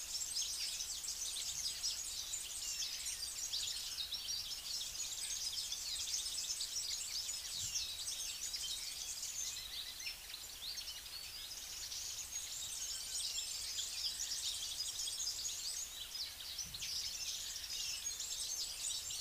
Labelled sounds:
European Serin (Serinus serinus)
- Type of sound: song